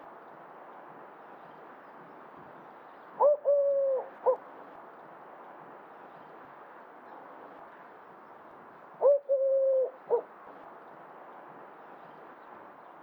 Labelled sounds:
Eurasian Collared Dove (Streptopelia decaocto)